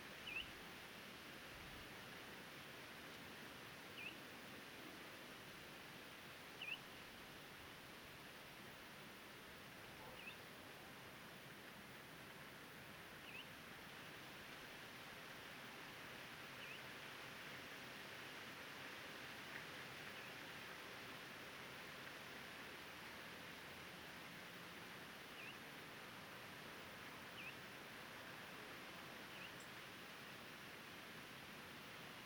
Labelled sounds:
Spotted Redshank (Tringa erythropus)